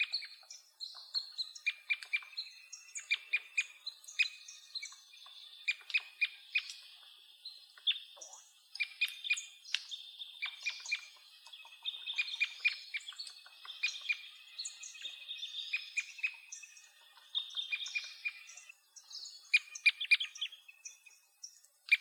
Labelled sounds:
Red Crossbill (Loxia curvirostra)